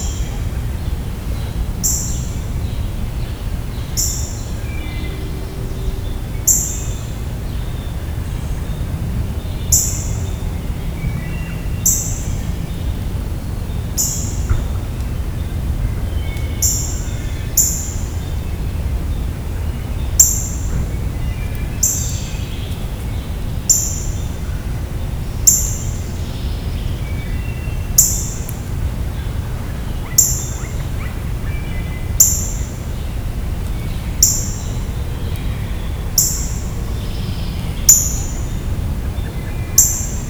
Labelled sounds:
Northern Cardinal (Cardinalis cardinalis)
- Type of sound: call